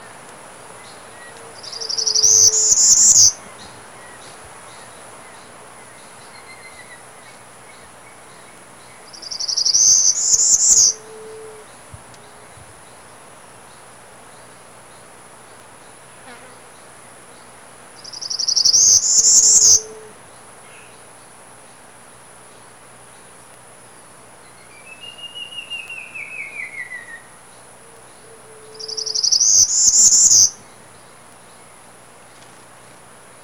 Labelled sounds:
Tropical Parula (Setophaga pitiayumi)
- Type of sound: song
- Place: Rancho Cielito, Tamaulipas, Mexico
- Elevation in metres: 100
- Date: 2000-06-02 17:00
- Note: ID certainty 100%. (Archiv. tape 102 side A track 42 seq. A)